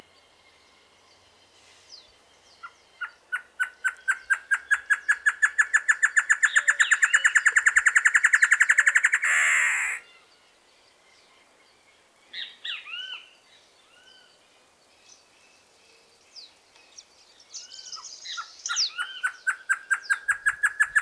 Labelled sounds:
Great Antshrike (Taraba major)
- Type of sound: song
- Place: Marília, Marília, São Paulo, Brazil
- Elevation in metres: 480
- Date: 2018-09-04 09:30